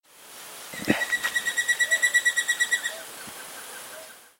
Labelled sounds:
Spot-breasted Woodpecker (Colaptes punctigula)
- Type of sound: call, song
- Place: Kourou, Guatemala, French Guiana
- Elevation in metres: 10
- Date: 2019-11-07 10:30